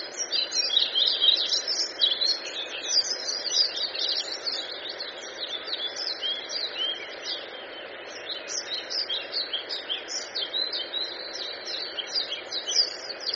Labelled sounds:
European Pied Flycatcher (Ficedula hypoleuca)
- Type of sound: song